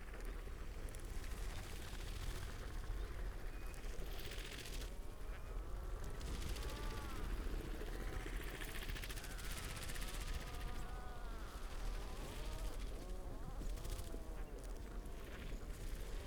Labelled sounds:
Atlantic Puffin (Fratercula arctica)
- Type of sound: call